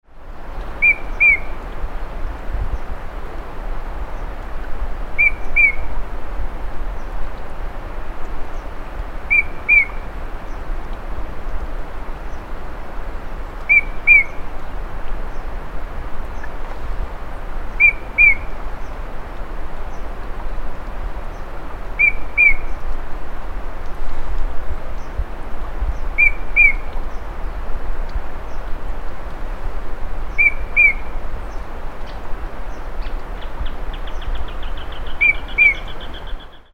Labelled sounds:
Urubamba Antpitta (Grallaria occabambae)
- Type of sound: song
- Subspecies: occabambae
- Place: Carrizales, Abra Malaga Area, Cusco, Peru
- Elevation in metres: 3200
- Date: 2009-04-16 08:15